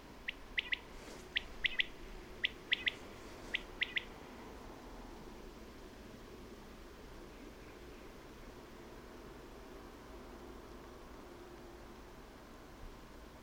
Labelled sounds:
Common Quail (Coturnix coturnix)
- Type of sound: song